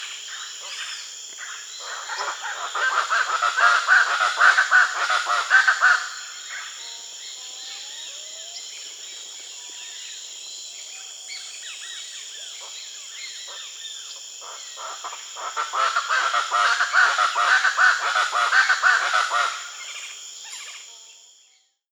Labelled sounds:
Speckled Chachalaca (Ortalis guttata)
- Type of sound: song
- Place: Reserva Natural Palmarí, Rio Javarí, AM, Brazil
- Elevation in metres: 80
- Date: 2020-10-16 07:30